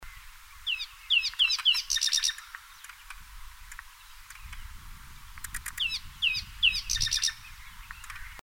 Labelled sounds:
Rattling Cisticola (Cisticola chiniana)
- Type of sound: song
- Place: Reserva Maputo, Maputo, Mozambique
- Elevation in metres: 10
- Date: 2018-11-23 10:30